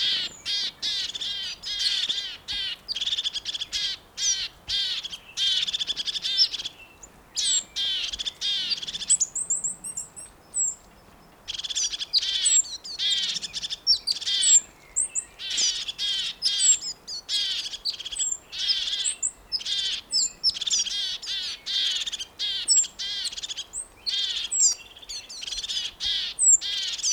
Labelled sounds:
Willow Tit (Poecile montanus)
- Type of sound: alarm call